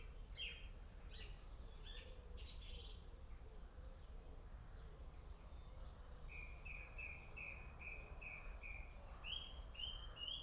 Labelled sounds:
Dunnock (Prunella modularis)